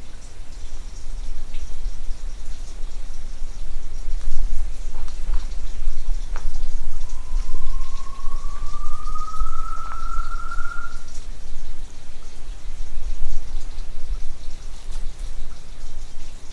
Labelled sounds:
Rufous-tailed Antthrush (Chamaeza ruficauda)
- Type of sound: song